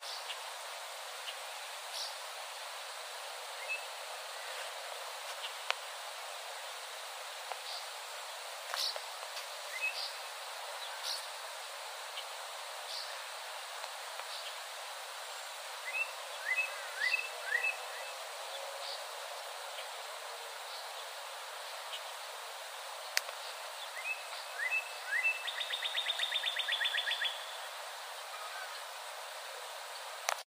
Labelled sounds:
Northern Cardinal (Cardinalis cardinalis)
- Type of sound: song
- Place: Dover, Kent County, Delaware, United States
- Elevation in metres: 10
- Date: 2016-07-04 18:00